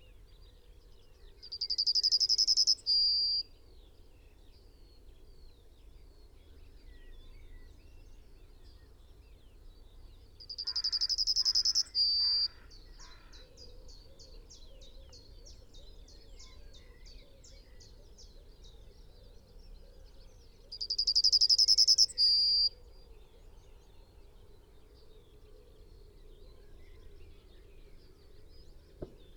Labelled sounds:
Yellowhammer (Emberiza citrinella)
- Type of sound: song